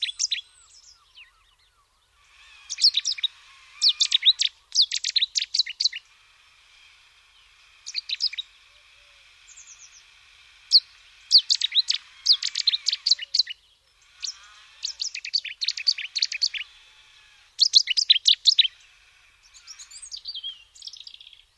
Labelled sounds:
Cetti's Warbler (Cettia cetti)
- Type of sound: song